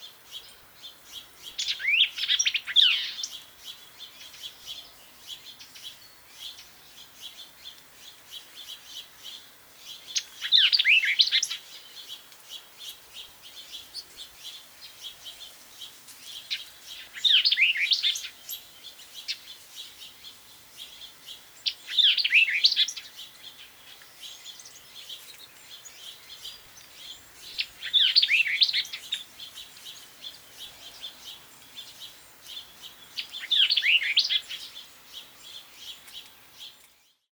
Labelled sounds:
White-eyed Vireo (Vireo griseus)
- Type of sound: song